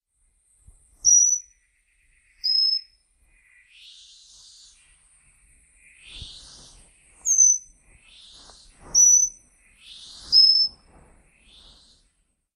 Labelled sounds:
Pygmy Cupwing (Pnoepyga pusilla)
- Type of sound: song
- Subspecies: rufa
- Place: Gunung Halimun-Salak National Park, West Java, Indonesia
- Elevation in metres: 1600
- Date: 2014-06-17 09:30